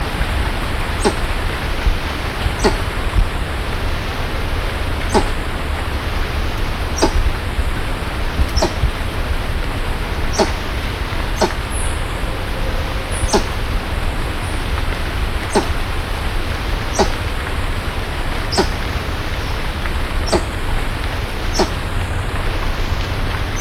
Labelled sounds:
Helmeted Curassow (Pauxi pauxi)
- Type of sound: call
- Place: Rancho Grande area, Aragua, Venezuela
- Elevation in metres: 1200
- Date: 1995-03-26 07:30
- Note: ID certainty 100%. (Archiv. tape 16 side B track 7 seq. B)